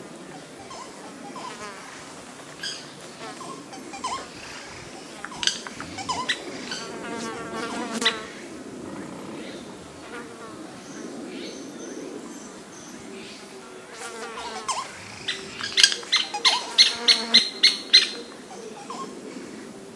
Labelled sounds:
Grey-capped Pygmy Woodpecker (Yungipicus canicapillus)